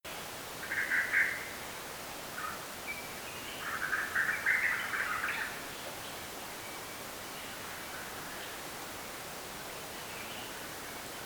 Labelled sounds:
Little Greenbul (Eurillas virens)
- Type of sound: song
- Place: Suni camp, Chita Forest, southern Udzungwa Scarp, Tanzania
- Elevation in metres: 1502
- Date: 2019-07-14 18:31